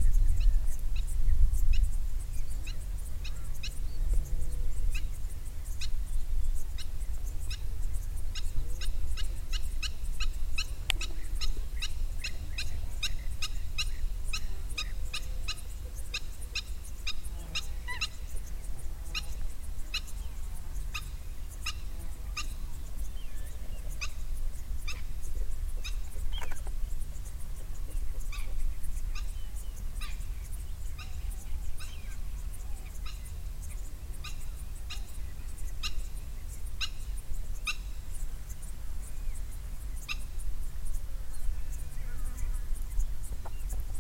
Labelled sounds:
Black-winged Stilt (Himantopus himantopus)
- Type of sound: flight call